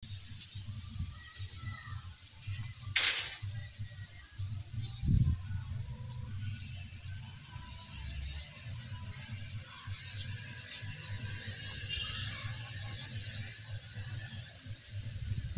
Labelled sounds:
Saffron Finch (Sicalis flaveola)
- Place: Los Esteros (near Manta), Manta, Manabí, Ecuador
- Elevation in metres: 20
- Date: 2022-06-10 12:26